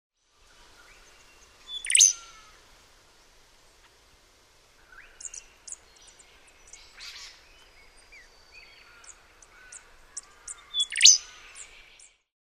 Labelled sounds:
Rufous Songlark (Cincloramphus mathewsi)
- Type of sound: call
- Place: One Eye State Forest, Heathcote, Victoria, Australia
- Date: 2023-10-15 14:00